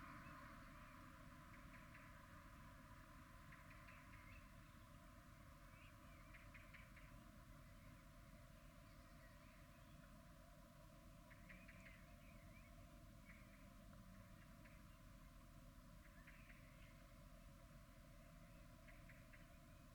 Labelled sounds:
Common Blackbird (Turdus merula)